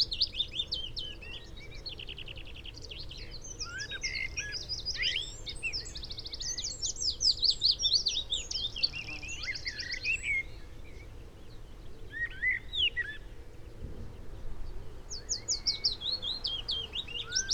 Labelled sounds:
Willow Warbler (Phylloscopus trochilus)
- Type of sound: song